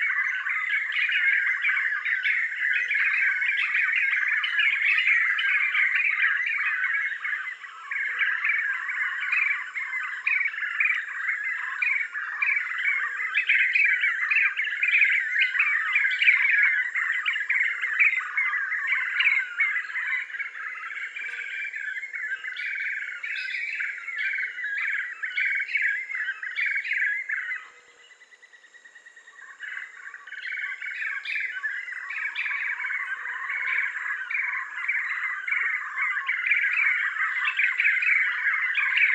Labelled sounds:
Black-fronted Nunbird (Monasa nigrifrons)